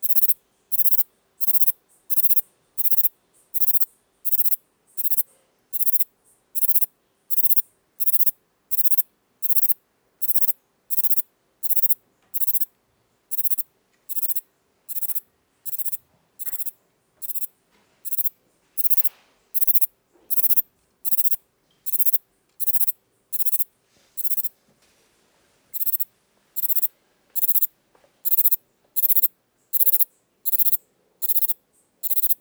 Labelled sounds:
Platycleis intermedia
- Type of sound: calling song
- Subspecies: microniseos
- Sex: male
- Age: adult
- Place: Rhodos, 7 km S of Gennadi, 2007-06-07, Greece
- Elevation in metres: 25
- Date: 2007-06-09
- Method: studio recording
- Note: Male A3, coll RK